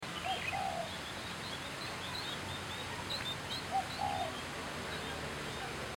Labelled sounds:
White-headed Munia (Lonchura maja)
- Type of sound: flight call
- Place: South Kuta, Badung, Bali, Indonesia
- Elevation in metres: 60
- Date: 2011-04-23 07:00